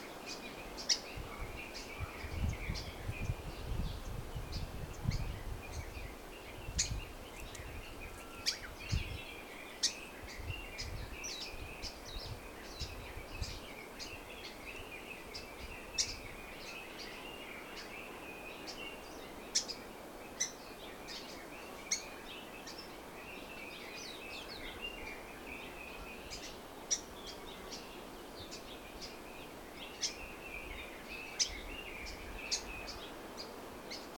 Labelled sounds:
Maui Alauahio (Paroreomyza montana)
- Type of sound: call